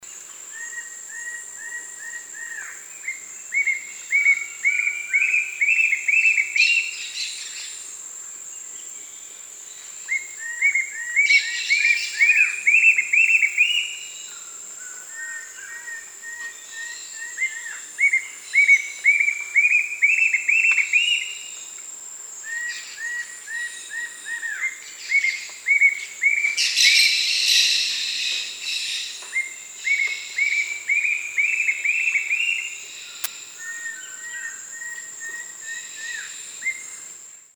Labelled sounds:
Mouse-colored Antshrike (Thamnophilus murinus)
- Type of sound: song
- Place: Guajará-Mirim, RO. c.20 km SE of Pakaas Palafitas Lodge, Brazil
- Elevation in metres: 130
- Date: 2003-03-08 08:19
- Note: Terra firme forest, c. 25 km south of Pakaas Palafitas Lodge. This is the same recording as XC201188